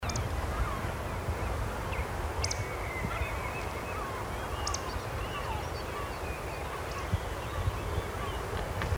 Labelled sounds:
Eurasian Woodcock (Scolopax rusticola)
- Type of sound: pst without croak
- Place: Hallands Väderö, Sweden
- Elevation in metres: 10
- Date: 2011-05-05 21:30
- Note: Single bird in flight